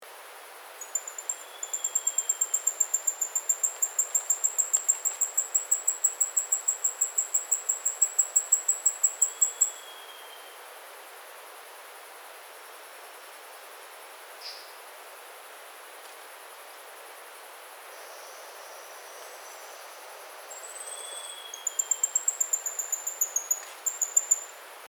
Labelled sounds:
Green-and-black Fruiteater (Pipreola riefferii)
- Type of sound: song
- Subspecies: riefferii
- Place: R. N. Rio Blanco, Caldas, Colombia
- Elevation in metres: 2600
- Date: 2008-07-20 11:00